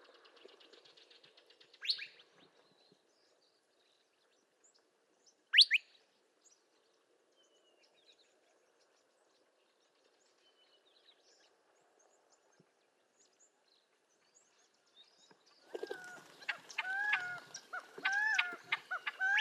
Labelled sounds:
Curve-billed Thrasher (Toxostoma curvirostre)
- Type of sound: call